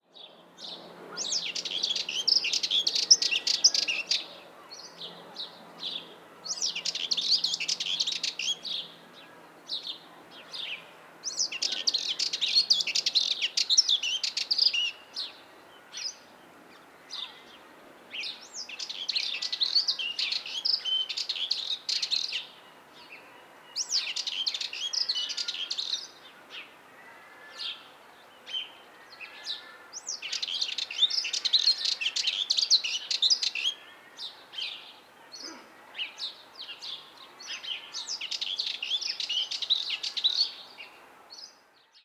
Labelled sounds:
Sardinian Warbler (Curruca melanocephala)
- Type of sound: song
- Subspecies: melanocephala
- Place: Marseille, Bouches-du-Rhône, Provence-Alpes-Côte d'Azur, France
- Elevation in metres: 10
- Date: 2015-04-25 09:00